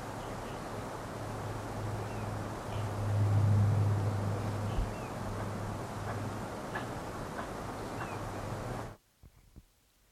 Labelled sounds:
White-throated Toucanet (Aulacorhynchus albivitta)
- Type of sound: song